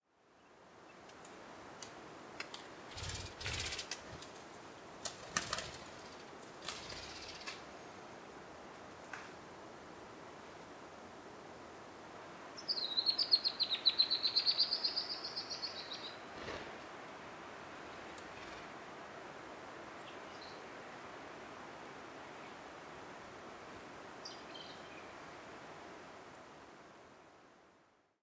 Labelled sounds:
Hazel Grouse (Tetrastes bonasia)
- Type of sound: call, flight call, song, wing flutter
- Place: Överrödå, Umeå, Västerbottens län, Sweden
- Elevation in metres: 280
- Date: 2021-02-27 10:00
- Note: Courtship display